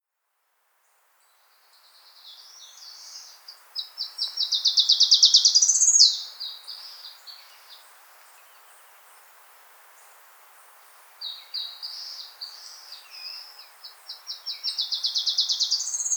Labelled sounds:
Black-crested Warbler (Myiothlypis nigrocristata)
- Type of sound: song
- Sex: male
- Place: Reserva Rio Blanco, Manizales, Colombia
- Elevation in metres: 2600
- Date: 2022-07-06 10:18